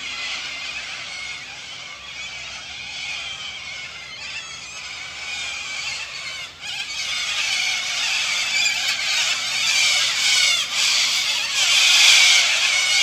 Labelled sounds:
Little Corella (Cacatua sanguinea)
- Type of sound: call